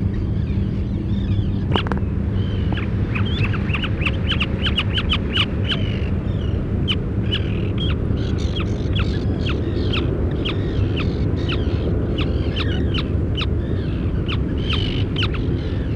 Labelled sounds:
Semipalmated Plover (Charadrius semipalmatus)
- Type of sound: call